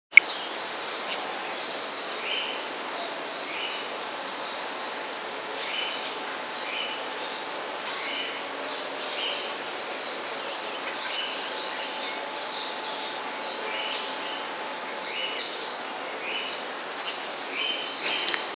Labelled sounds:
Lesser Swallow-tailed Swift (Panyptila cayennensis)
- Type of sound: song
- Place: Quepos, Puntarenas, Costa Rica
- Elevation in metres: 90
- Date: 2015-08-01 08:00
- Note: This is possible lesser swallow tailed swift. I saw 2 swifts, one chasing the other one. I saw a long tail (could not see it open/spread), dark bird (perhaps lighter/white on throat area), Size of Costa Rican swift. 3 days later I got to see it again, this time much closer and could confirm ID, same vocalizations were made